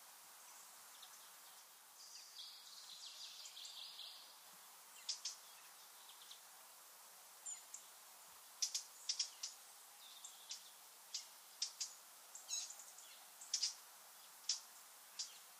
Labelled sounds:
Eurasian Blackcap (Sylvia atricapilla)
- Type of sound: call